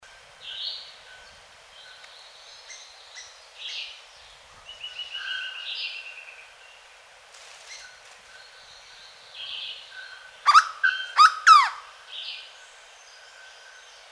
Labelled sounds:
Hooded Berryeater (Carpornis cucullata)
- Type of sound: song
- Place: Estação Ecológica de Bananal, Bananal, São Paulo, Brazil
- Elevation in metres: 1400
- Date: 2017-01-01 08:16